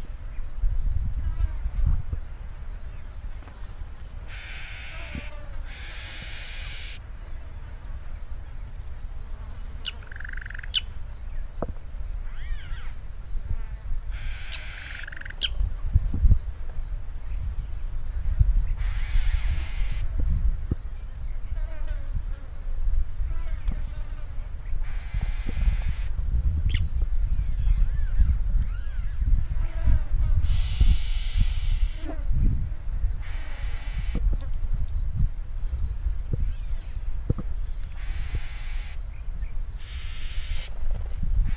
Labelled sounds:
Northern Fiscal (Lanius humeralis)
- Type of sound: song